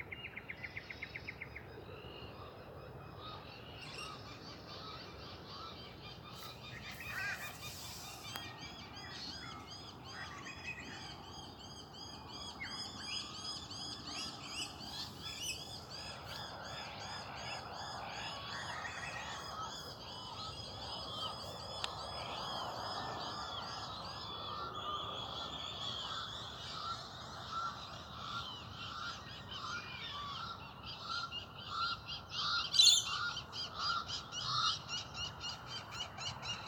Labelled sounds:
Channel-billed Cuckoo (Scythrops novaehollandiae)
- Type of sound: call